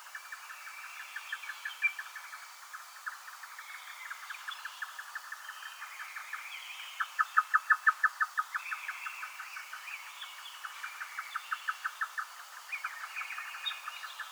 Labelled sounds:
Black-breasted Thrush (Turdus dissimilis)
- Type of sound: song